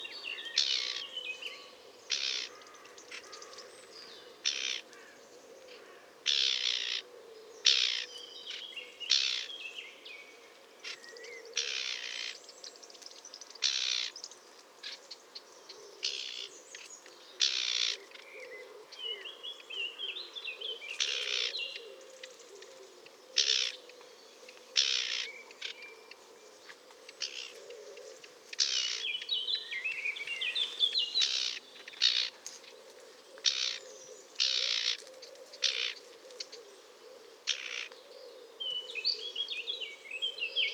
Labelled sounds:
Eurasian Reed Warbler (Acrocephalus scirpaceus)
- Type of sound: call, rattle
- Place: Gif-sur-Yvette, Essonne, Île-de-France, France
- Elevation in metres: 70
- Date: 2020-07-26 06:00